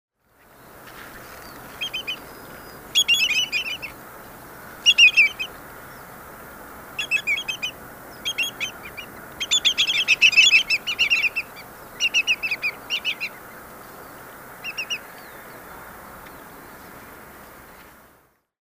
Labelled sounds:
Greater Yellowlegs (Tringa melanoleuca)
- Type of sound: call
- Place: Salton Sea rock wall, Calipatria, Imperial Co, California, United States
- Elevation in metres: -70
- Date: 2018-02-06 10:27